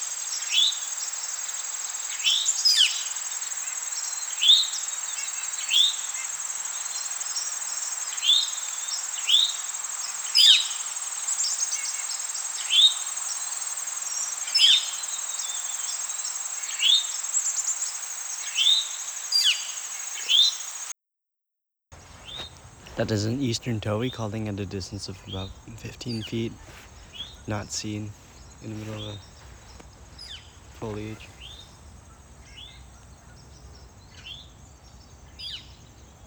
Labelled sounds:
Eastern Towhee (Pipilo erythrophthalmus)
- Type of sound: call